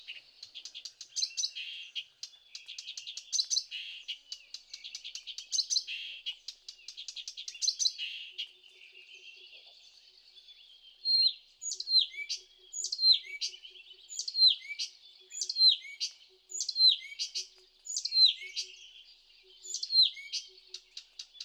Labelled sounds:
Blyth's Reed Warbler (Acrocephalus dumetorum)
- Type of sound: song
- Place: Mirnoye, Turukhansky District, Krasnoyarsk Krai, Russian Federation
- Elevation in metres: 20
- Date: 2018-06-23 02:00